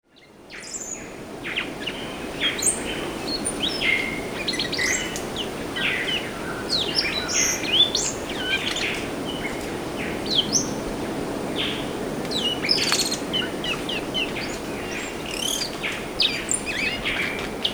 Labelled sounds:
Polynesian Starling (Aplonis tabuensis)
- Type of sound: song
- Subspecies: manuae
- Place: Fituta, Manu'a, United States
- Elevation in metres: 500
- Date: 2014-02-05 10:00
- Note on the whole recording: Endemic race to the Manu'a islands manuae